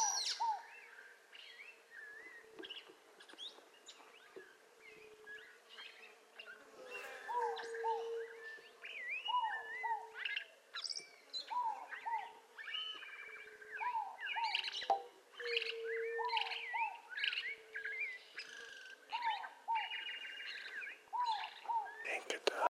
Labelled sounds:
Inca Dove (Columbina inca)